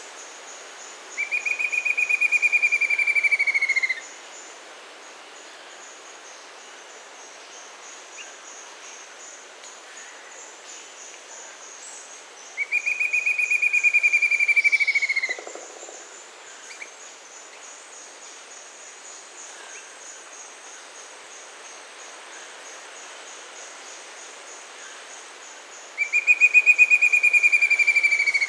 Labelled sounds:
Spot-crowned Antvireo (Dysithamnus puncticeps)
- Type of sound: song
- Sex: male
- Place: Achiote Road, Colón, Panama
- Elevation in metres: 110
- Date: 2019-01-26 11:00